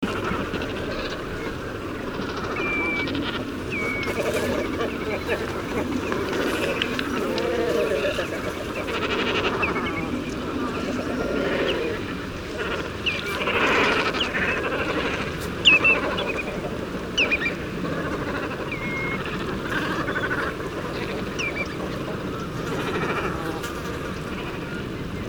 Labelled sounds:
Great Cormorant (Phalacrocorax carbo)
- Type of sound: call, dortoir
- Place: Saint-Quentin-en-Tourmont, Somme, Picardy, France
- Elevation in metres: 0
- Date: 2002-08-20 14:30